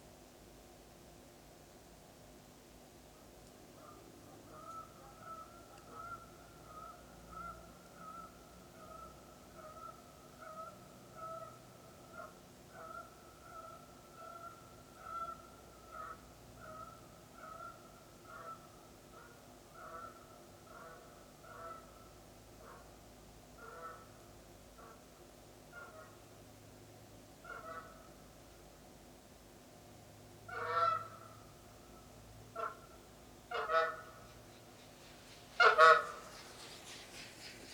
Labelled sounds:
Canada Goose (Branta canadensis)